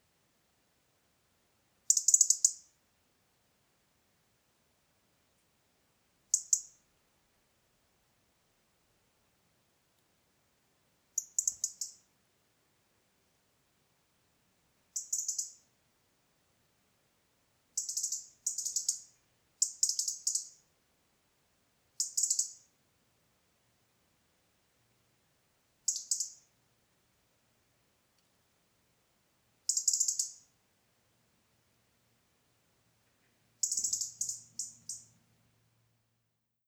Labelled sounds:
European Robin (Erithacus rubecula)
- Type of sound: call